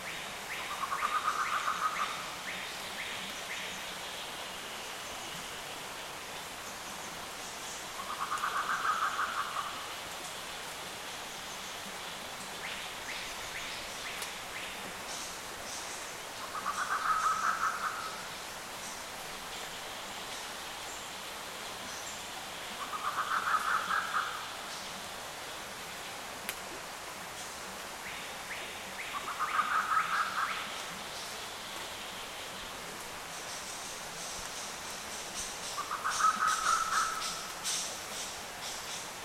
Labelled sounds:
Grey Peacock-Pheasant (Polyplectron bicalcaratum)
- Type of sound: call
- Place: Kaeng Krachan National Park, KM 17, Phetchaburi, Thailand
- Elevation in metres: 340
- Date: 2013-12-11 12:00